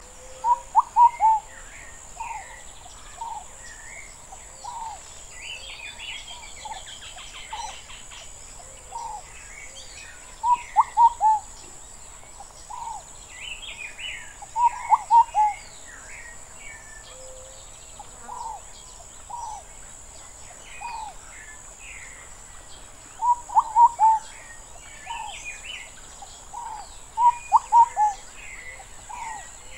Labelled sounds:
Ruddy Pigeon (Patagioenas subvinacea)
- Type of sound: song
- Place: Boca de Macareo, Delta Amac, Venezuela
- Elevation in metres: 20
- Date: 2003-08-04 08:30
- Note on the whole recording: ID certainty 100%. (Archiv. tape 175 side B track 43 seq. A)